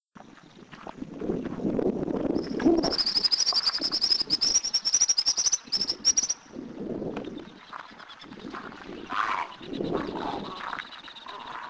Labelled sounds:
Tropical Kingbird (Tyrannus melancholicus)
- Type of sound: song
- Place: Modulos de Apure, Venezuela
- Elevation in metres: 90
- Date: 2009-03-15 09:30